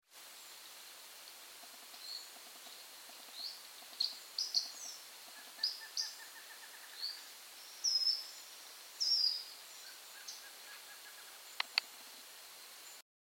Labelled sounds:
Ochre-lored Flatbill (Tolmomyias flaviventris)
- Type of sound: song
- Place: Belo Oriente, Minas Gerais, Brazil
- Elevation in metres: 260
- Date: 2014-03-15 10:00